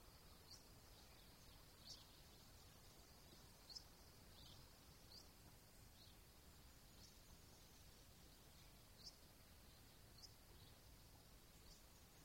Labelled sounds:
Bran-colored Flycatcher (Myiophobus fasciatus)